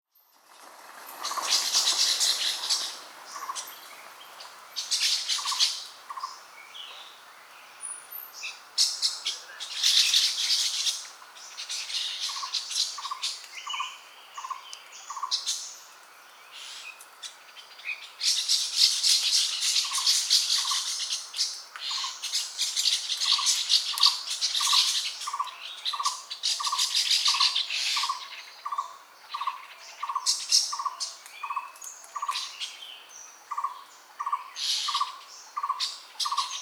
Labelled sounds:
Chestnut-tailed Starling (Sturnia malabarica)
- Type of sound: call
- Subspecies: nemoricola
- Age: adult
- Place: Doi Sa Ngo, Chiang Saen District, Chiang Rai, Thailand
- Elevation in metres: 550
- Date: 2021-12-26 09:30